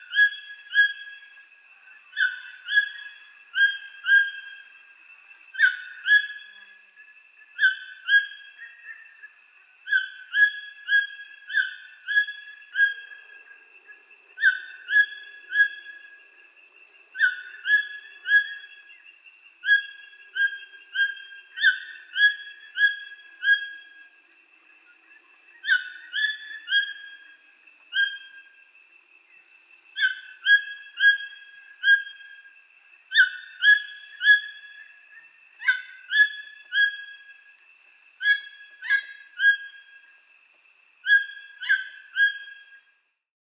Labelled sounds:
White-throated Toucan (Ramphastos tucanus)
- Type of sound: song